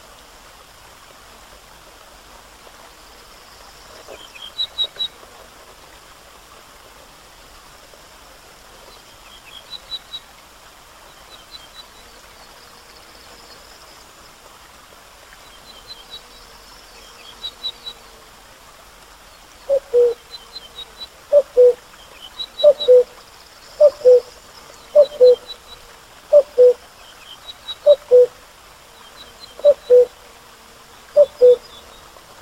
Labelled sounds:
Common Cuckoo (Cuculus canorus)
- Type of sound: song